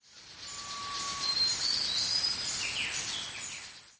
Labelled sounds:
Citrine Canary-flycatcher (Culicicapa helianthea)
- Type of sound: song
- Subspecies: panayensis
- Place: Puerto Princesa, Palawan, MIMAROPA, Philippines
- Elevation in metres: 360
- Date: 2014-02-12 10:00
- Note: Extracted from XC313784. Rather low altitude for this species according to literature. I saw a pair in the same place a little bit later or earlier